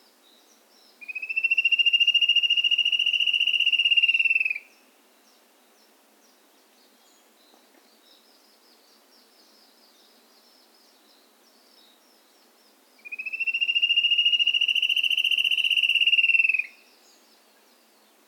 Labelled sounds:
Spot-backed Antshrike (Hypoedaleus guttatus)
- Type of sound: song